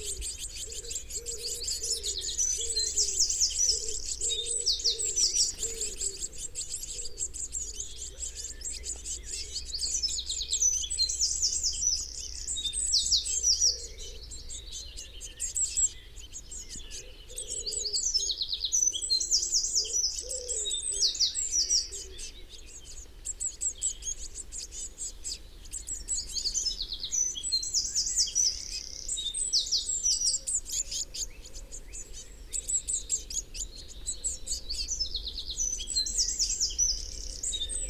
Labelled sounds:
Eurasian Blue Tit (Cyanistes caeruleus)
- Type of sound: call